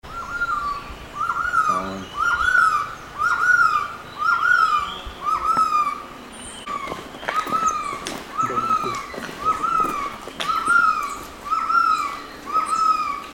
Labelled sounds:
Golden-headed Quetzal (Pharomachrus auriceps)
- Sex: male
- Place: Cosanga, Quijos, Napo, Ecuador
- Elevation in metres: 2100
- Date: 2014-09-14 16:30